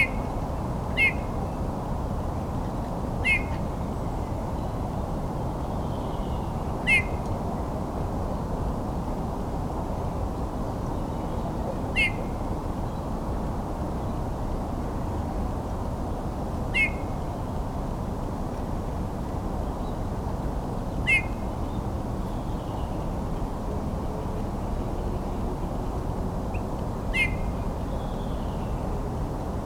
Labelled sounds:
Eurasian Bullfinch (Pyrrhula pyrrhula)